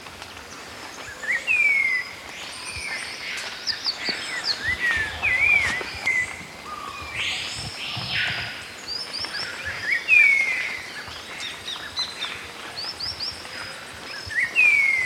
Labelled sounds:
Slate-colored Grosbeak (Saltator grossus)
- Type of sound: song
- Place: Rio Cristalino Jungle Lodge, Mato Grosso, Brazil
- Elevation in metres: 200
- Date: 2005-07-21 07:15
- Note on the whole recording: ID certainty 100%. (Archiv. tape 372 side A track 8 seq. A)